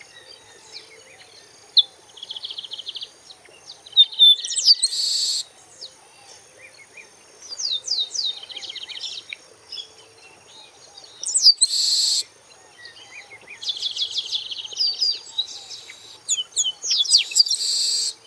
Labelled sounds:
Chestnut-capped Blackbird (Chrysomus ruficapillus)